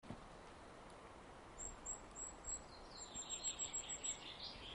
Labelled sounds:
Common Firecrest (Regulus ignicapilla)
- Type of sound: call, song
- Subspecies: ignicapilla
- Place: Värsnäsparkeringen, Värsnäs, Kalmar, Kalmar län, Sweden
- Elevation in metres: 10
- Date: 2019-03-31 16:00